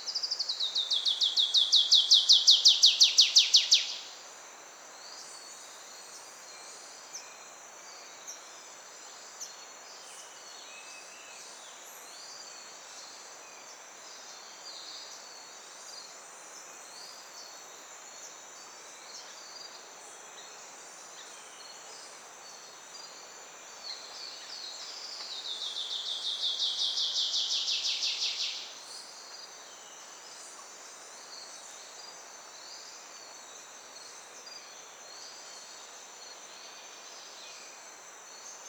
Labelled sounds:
Buff-rumped Warbler (Myiothlypis fulvicauda)
- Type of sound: song